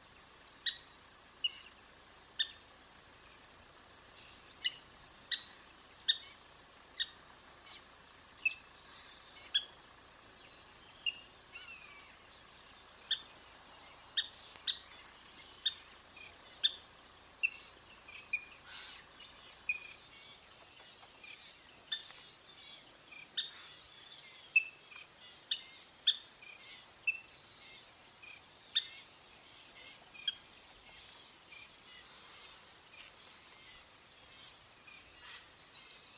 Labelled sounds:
Water Rail (Rallus aquaticus)
- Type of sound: alarm call